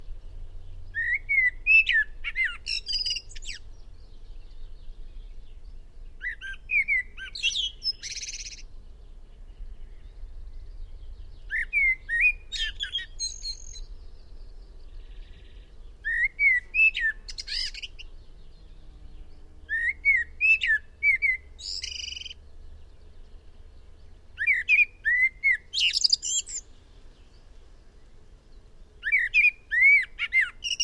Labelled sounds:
Common Blackbird (Turdus merula)
- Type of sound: song
- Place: Prieuré de Marcevol, Arboussols, Pyrénées-Orientales, Occitanie, France
- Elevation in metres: 550
- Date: 2017-05-27 09:00